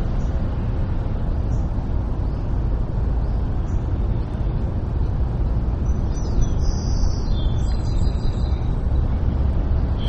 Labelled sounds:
Song Sparrow (Melospiza melodia)
- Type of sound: song